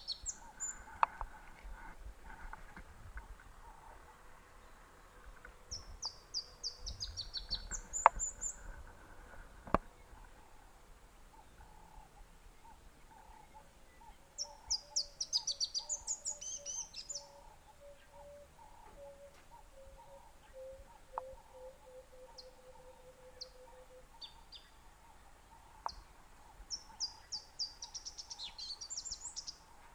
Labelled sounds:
Shelley's Sunbird (Cinnyris shelleyi)
- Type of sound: song